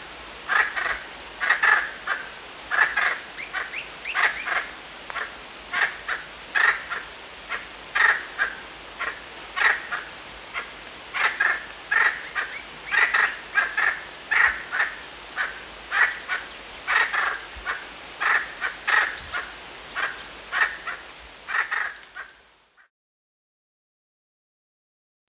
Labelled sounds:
Blue-banded Toucanet (Aulacorhynchus coeruleicinctis)
- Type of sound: call